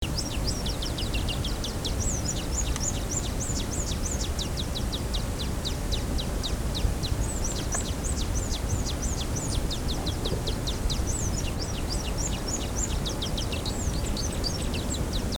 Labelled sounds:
Wine-throated Hummingbird (Selasphorus ellioti)
- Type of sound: song
- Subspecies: ellioti
- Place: Caquipec mountain, Alta Verapaz, Guatemala
- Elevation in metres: 2300
- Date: 1998-08-09